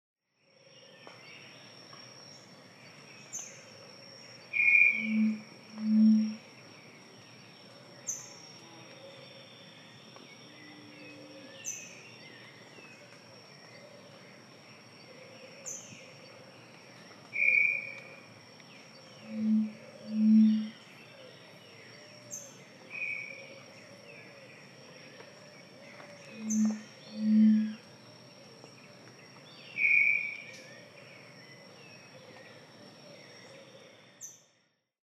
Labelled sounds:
Red-ruffed Fruitcrow (Pyroderus scutatus)
- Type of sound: song
- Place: São José dos Campos, São Paulo, Brazil
- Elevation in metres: 700
- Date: 2015-09-26 18:00